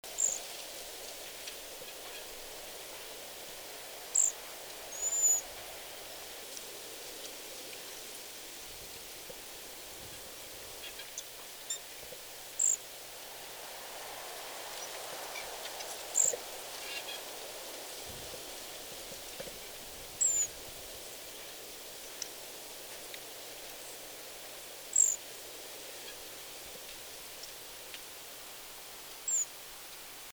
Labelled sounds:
Cedar Waxwing (Bombycilla cedrorum)
- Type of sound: call
- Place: Zzyzx--Desert Studies Center, Baker, San Bernardino County, California, United States
- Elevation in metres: 280
- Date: 2015-05-11 15:15